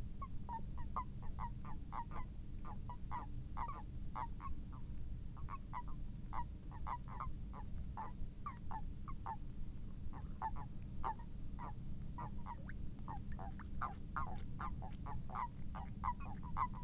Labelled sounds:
Common Toad (Bufo bufo)
- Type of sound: advertisement call